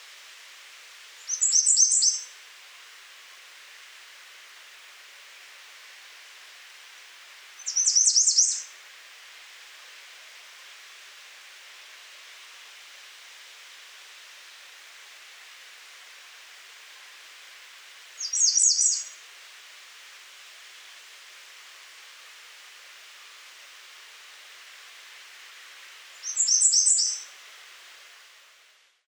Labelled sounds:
American Redstart (Setophaga ruticilla)
- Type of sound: song